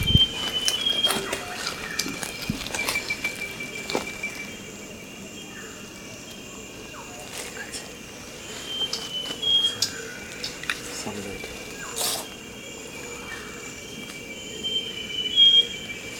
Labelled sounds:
Grey-throated Tit-Flycatcher (Myioparus griseigularis)
- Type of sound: song
- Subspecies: parelii
- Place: Bobiri Butterfly Reserve, Ghana
- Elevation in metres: 100
- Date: 2021-11-04 08:30